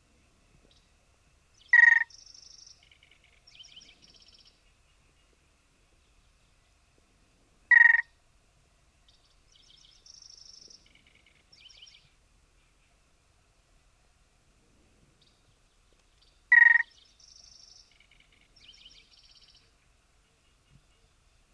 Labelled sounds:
Swinhoe's Rail (Coturnicops exquisitus)
- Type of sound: song